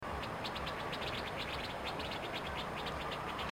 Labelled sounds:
Streak-eared Bulbul (Pycnonotus conradi)
- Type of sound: call
- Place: tp. Hội An, Quảng Nam, Vietnam
- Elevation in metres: 10
- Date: 2016-01-18 10:00
- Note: Several birds calling